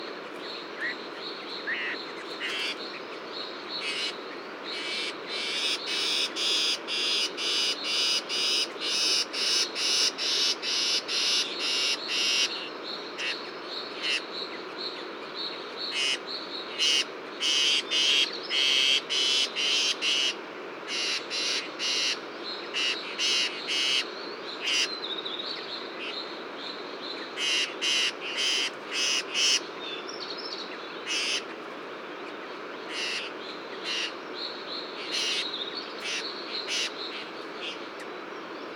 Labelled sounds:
Steere's Liocichla (Liocichla steerii)
- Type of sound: alarm call, call
- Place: Nanheng, Taiwan
- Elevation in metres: 2500
- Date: 2020-06-17 08:00